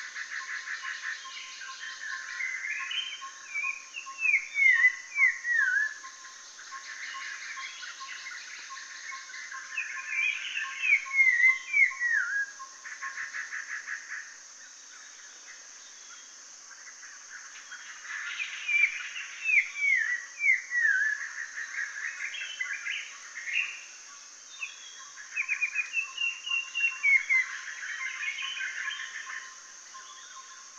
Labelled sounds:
Grey-winged Robin-Chat (Cossypha polioptera)
- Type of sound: song